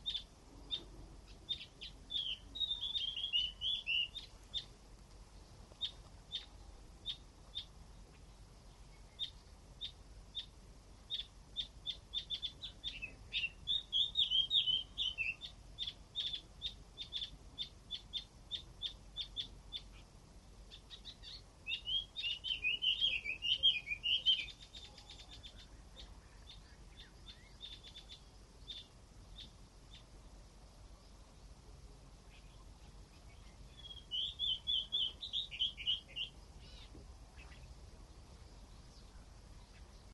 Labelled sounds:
Spiny Babbler (Turdoides nipalensis)
- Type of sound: song